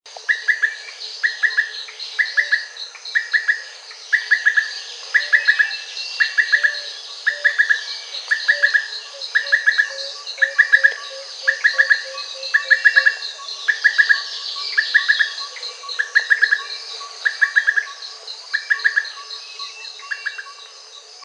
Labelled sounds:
Speckled Tinkerbird (Pogoniulus scolopaceus)
- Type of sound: song
- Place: Bunyaruguru (near Rubirizi), Bushenyi, Western Region, Uganda
- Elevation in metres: 1100
- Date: 2012-09-03 08:30